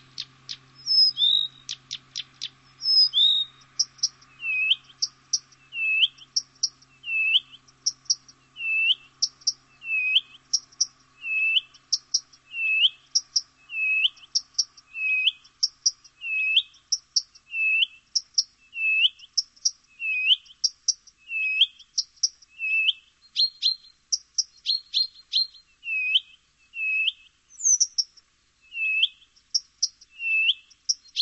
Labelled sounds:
Blyth's Reed Warbler (Acrocephalus dumetorum)
- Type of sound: song